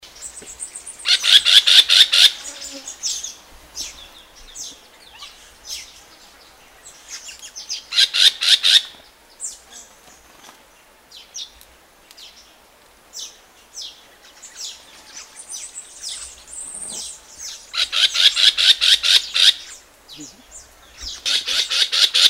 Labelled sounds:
Red-capped Coua (Coua ruficeps)
- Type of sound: alarm call
- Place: Berenty Reserve, Toliara Prov., Madagascar
- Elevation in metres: 160
- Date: 2013-12-11 09:00
- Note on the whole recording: Also split as Green-capped Coua Coua olivaceiceps